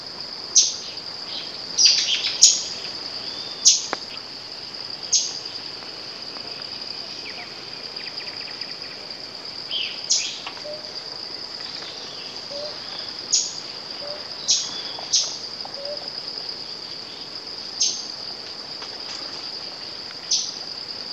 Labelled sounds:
Mangrove Warbler (Setophaga petechia)
- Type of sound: call
- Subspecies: peruviana
- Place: Reserva Ecologica Manglares-Churute, Guayas, Ecuador
- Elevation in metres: 0
- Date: 2011-08-18 8:00
- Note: male after playback